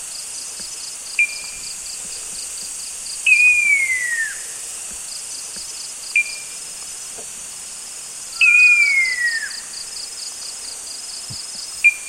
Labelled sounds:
Great Eared Nightjar (Lyncornis macrotis)
- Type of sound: song
- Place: Tangkoko Nature Reserve, Sulawesi, Indonesia
- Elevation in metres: 10
- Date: 2013-09-20 19:00